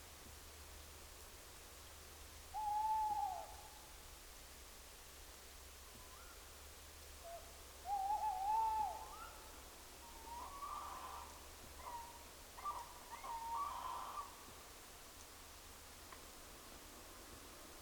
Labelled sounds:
Tawny Owl (Strix aluco)
- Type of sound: duet, song
- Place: Tjele, Viborg Municipality, Central Denmark Region, Denmark
- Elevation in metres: 10
- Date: 2021-12-04 06:30